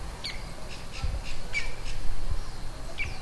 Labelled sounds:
Masked Water Tyrant (Fluvicola nengeta)
- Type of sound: call
- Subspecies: nengeta
- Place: Secretário, Petrópolis, Rio de Janeiro, Brazil
- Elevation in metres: 550
- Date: 2018-06-01 17:00